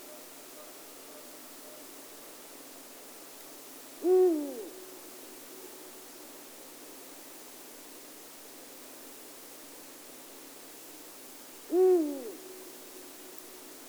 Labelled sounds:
Eurasian Eagle-Owl (Bubo bubo)
- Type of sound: song